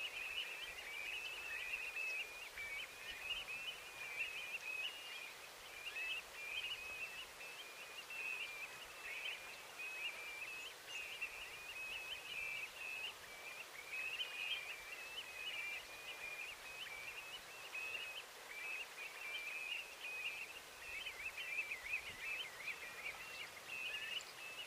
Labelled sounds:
Common Ringed Plover (Charadrius hiaticula)